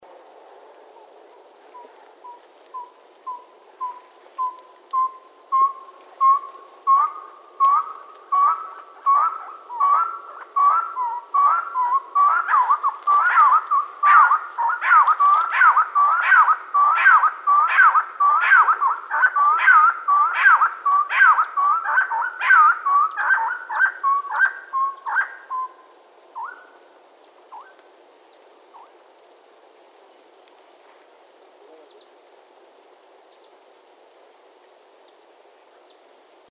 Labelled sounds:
Long-tailed Wood Partridge (Dendrortyx macroura)
- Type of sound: song
- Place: Cerro San Felipe, Oaxaca, Mexico
- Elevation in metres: 2900
- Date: 2015-01-27 11:30
- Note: Response to playback from unseen pair on floor of pine-oak-dougfir forest along brushy gully